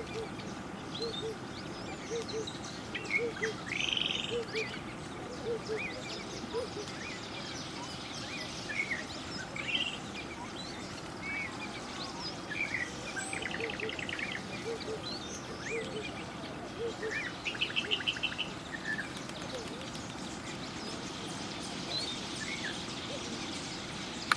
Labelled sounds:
Lesser Swamp Warbler (Acrocephalus gracilirostris)
- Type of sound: call